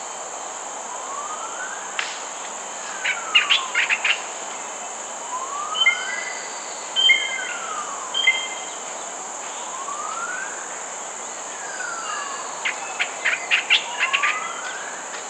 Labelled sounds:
Olive-winged Bulbul (Pycnonotus plumosus)
- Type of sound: song